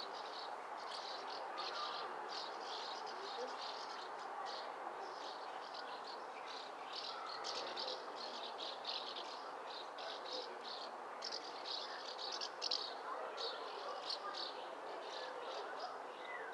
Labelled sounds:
Common House Martin (Delichon urbicum)
- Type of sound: flight call